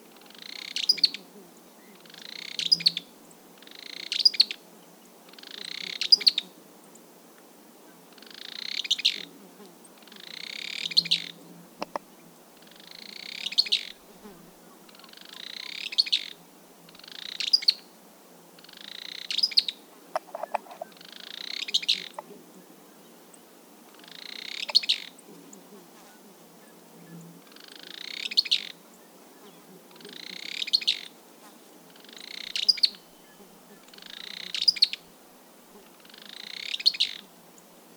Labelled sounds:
Tawny-crowned Pygmy Tyrant (Euscarthmus meloryphus)
- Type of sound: song